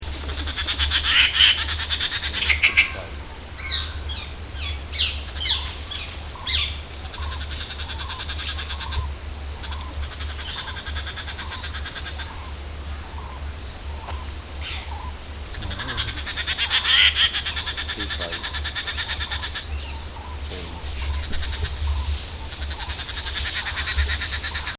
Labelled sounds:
Rufous Treepie (Dendrocitta vagabunda)
- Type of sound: call
- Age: adult
- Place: Bharatpur Bird Park, Bharatpur, Rajasthan, India
- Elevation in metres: 180
- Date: 2007-03-20 17:00
- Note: Late afternoon walk. Recorded with Sony Minidisc MZ-R700 recorder and fed via iMic to Mac G4 set for aiff format; normalized; later converted to mp3